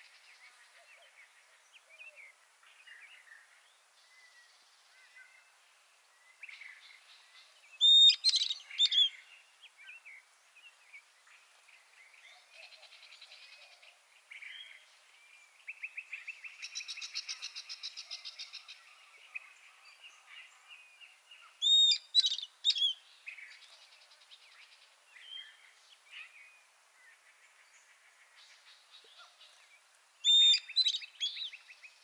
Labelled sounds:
Northern Beardless Tyrannulet (Camptostoma imberbe)